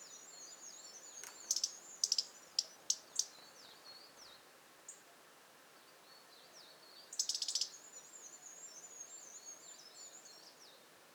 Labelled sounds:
European Robin (Erithacus rubecula)
- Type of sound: call